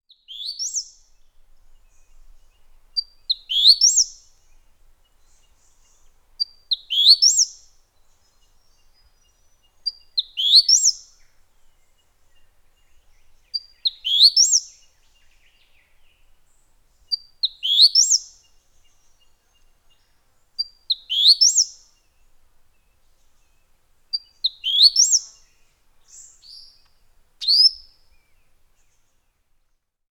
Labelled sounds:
Eastern Bristlebird (Dasyornis brachypterus)
- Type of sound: song
- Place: Barren Grounds, The Council of the Municipality of Kiama, New South Wales, Australia
- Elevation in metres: 600
- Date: 2013-01-03 07:00